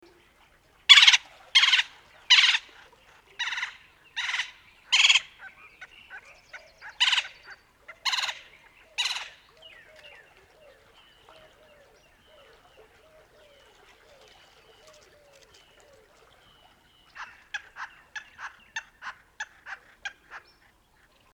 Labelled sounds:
Golden-fronted Woodpecker (Melanerpes aurifrons)
- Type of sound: call
- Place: Rio Grande Village, Big Bend National Park, Brewster Co., Texas, United States
- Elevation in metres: 550
- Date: 2013-04-15 06:45
- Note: 'rolling' calls from the female of the same pair as in XC143905, and 'wicka' calls from the male of the pair